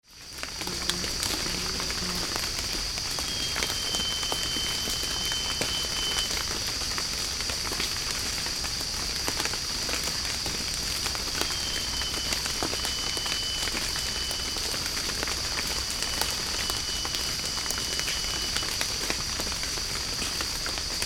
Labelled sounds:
Papuan Scrub Robin (Drymodes beccarii)
- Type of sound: song
- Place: Carrington Headwaters, Western Province, Papua New Guinea
- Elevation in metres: 950
- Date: 2008-02-19 9:00